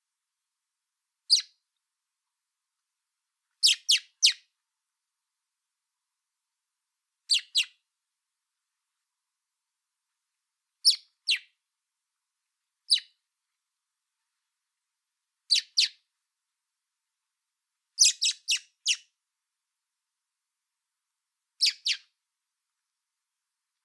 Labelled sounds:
Common Blackbird (Turdus merula)